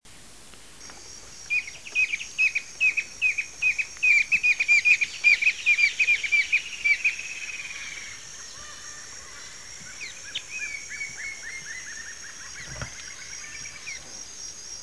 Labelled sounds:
Klages's Antwren (Myrmotherula klagesi)
- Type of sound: call, song
- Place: Anavilhanas Archipelago, Amazonas, Brazil
- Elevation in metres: 10
- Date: 1996-11-18 08:30